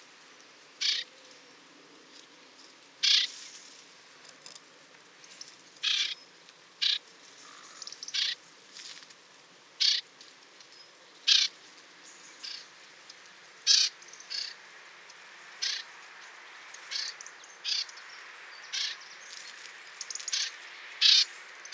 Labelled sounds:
Marsh Warbler (Acrocephalus palustris)
- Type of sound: begging call
- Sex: female, male
- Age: juvenile
- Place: Gif-sur-Yvette, Essonne, Île-de-France, France
- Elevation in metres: 70
- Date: 2020-08-02 06:00